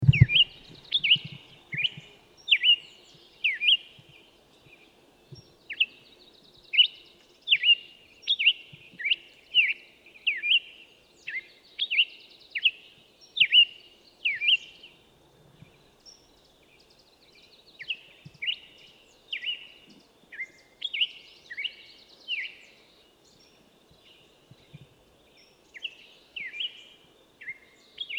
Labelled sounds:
Hepatic Tanager (Piranga hepatica)
- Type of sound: song
- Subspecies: hepatica
- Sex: male
- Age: adult
- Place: Pinery Canyon, Chiricahua Mountains, Cochise County, Arizona, United States
- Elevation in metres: 2100
- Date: 2022-06-08 05:08
- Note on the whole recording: not seen; from conifers in partially burned forest